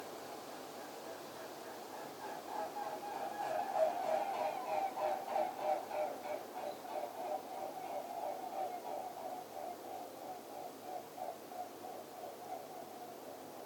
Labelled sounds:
Mute Swan (Cygnus olor)
- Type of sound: nocturnal flight call
- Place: Bremerhaven, Bremen, Germany
- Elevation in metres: 10
- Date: 2020-11-04 23:30
- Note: ID Mute swan, as the two other swan species have much more quiet (or inaudible) wing beats, and Mute swan typically doesn't call (source: Wroza 2020 "Identifier les migrateurs par le son")